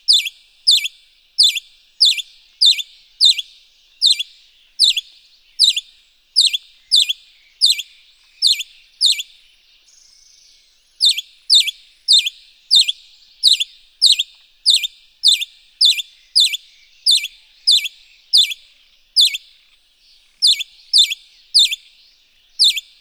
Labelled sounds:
Orange-throated Tanager (Wetmorethraupis sterrhopteron)
- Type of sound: dawn song